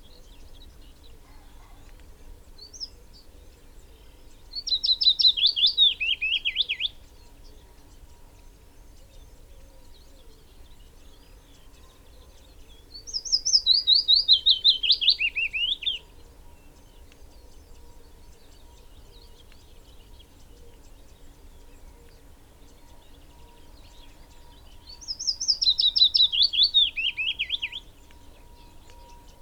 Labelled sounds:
Willow Warbler (Phylloscopus trochilus)
- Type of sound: song